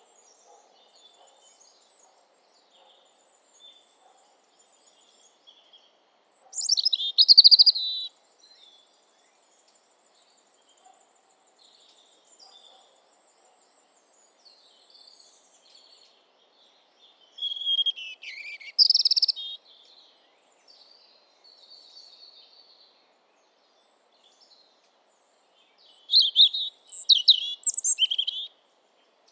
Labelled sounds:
European Robin (Erithacus rubecula)